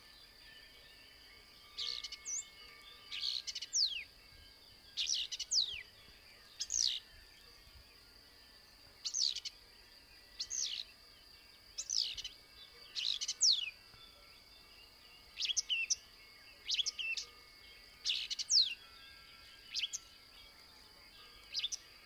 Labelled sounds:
Whinchat (Saxicola rubetra)
- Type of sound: song
- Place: Villard St Christophe, France
- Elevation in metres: 1080
- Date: 2011-05-25 10:00